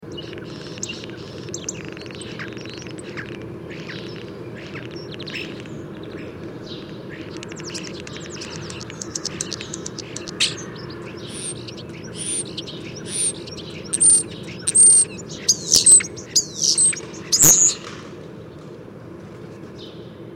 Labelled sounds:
Common Starling (Sturnus vulgaris)
- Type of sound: song
- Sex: female, male
- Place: Villeurbanne, Rhône, Auvergne-Rhône-Alpes, France
- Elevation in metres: 170
- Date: 2020-03-29 07:00
- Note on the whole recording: Couple entrain de niché